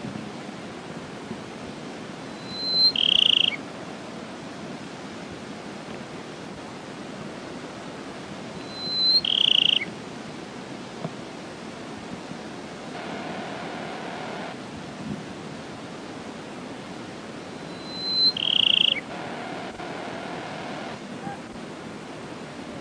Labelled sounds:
African Rock Pipit (Anthus crenatus)
- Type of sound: song